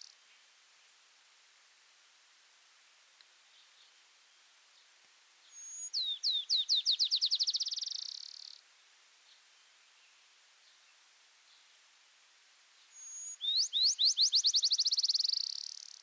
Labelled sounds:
Black-chinned Sparrow (Spizella atrogularis)
- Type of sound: song